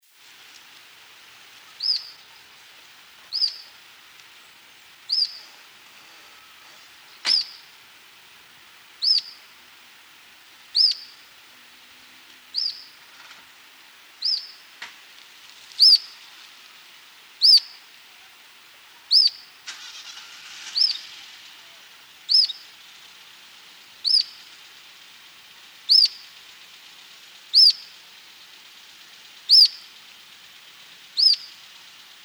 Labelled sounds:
Rough-legged Tyrannulet (Phyllomyias burmeisteri)
- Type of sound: call
- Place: Serra dos Orgaos National Park. Teresopolis, Brazil
- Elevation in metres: 1400
- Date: 1999-06-28 10:45
- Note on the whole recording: in grounds of park headquarters - same bird as recorded in XC283030 - now c. 10 min after playback - fairly like typical natural vocalization